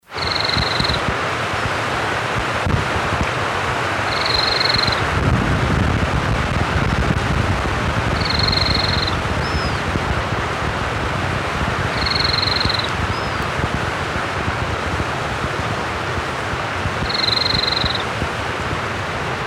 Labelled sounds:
Loja Tapaculo (Scytalopus androstictus)
- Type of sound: call
- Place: Zamora-Chinchipe: Quebrada Calderón, upper Río Isimanchi, Cordillera Las Lagunillas, Ecuador
- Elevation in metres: 3300
- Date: 1996-02-15 7:30
- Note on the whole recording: Tape ref. CXXVIIIB 393-414